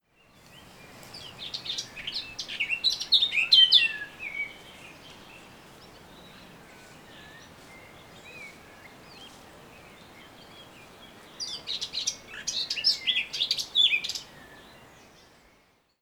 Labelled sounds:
Eurasian Blackcap (Sylvia atricapilla)
- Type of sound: song
- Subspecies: gularis
- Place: Azores, Portugal
- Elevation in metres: 260
- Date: 2015-07-06 15:30